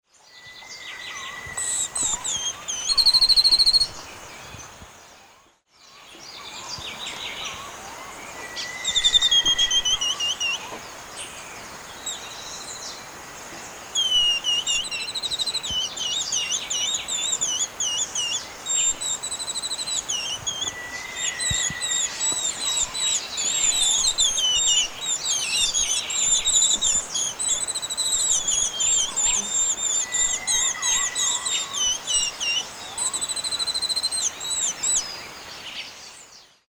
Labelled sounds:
Cinnamon Becard (Pachyramphus cinnamomeus)
- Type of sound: display? song
- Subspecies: cinnamomeus
- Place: Pichincha: near Puerto Quito, Ecuador
- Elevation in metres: 350
- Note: Moore et al. 2013: Bird Sounds of Ecuador DVD. Pair. First interval shortened